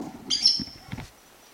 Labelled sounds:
Collared Aracari (Pteroglossus torquatus)
- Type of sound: song
- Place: RSP Quelantaro., Nicaragua
- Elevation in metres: 130
- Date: 2016-10-13 07:00